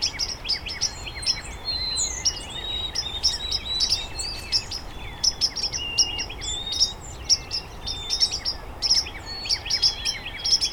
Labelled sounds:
White-throated Sparrow (Zonotrichia albicollis)